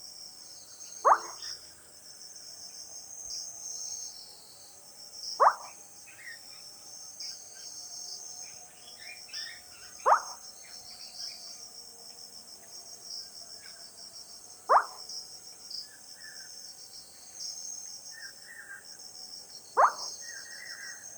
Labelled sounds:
Indian Scops Owl (Otus bakkamoena)
- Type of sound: call